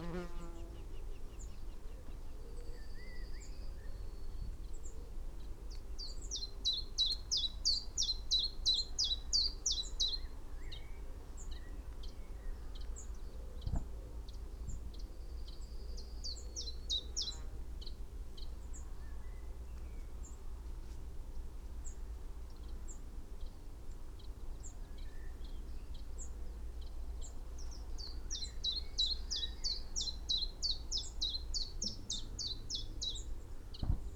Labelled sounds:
Common Chiffchaff (Phylloscopus collybita)